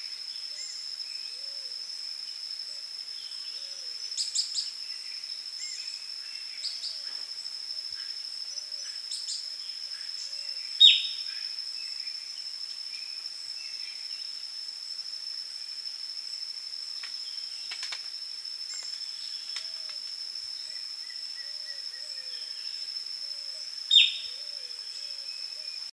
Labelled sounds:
Rufous-capped Antthrush (Formicarius colma)
- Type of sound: call